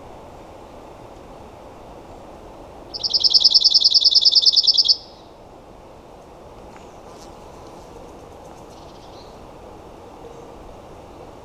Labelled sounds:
Cirl Bunting (Emberiza cirlus)
- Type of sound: song